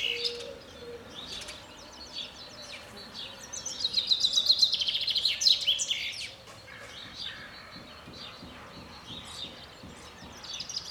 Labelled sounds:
Common Chaffinch (Fringilla coelebs)
- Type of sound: song